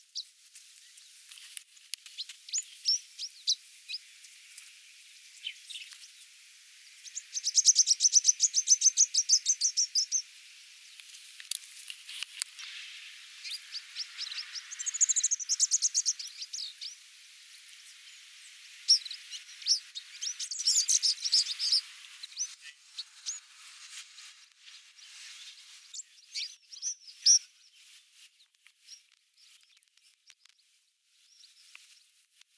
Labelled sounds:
Pin-tailed Whydah (Vidua macroura)
- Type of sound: call
- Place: North Shewa, Oromia, Ethiopia
- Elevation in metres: 2500
- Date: 2019-10-23 08:30